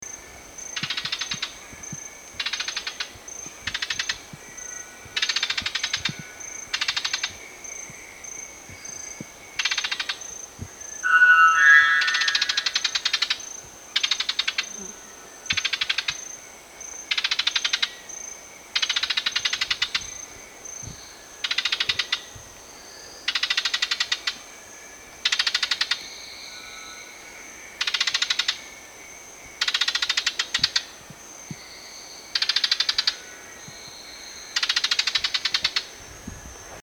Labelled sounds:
White-breasted Wood Wren (Henicorhina leucosticta)
- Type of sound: call
- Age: adult
- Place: Uiramutã, State of Roraima, Brazil
- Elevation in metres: 1600
- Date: 2019-12-12 07:00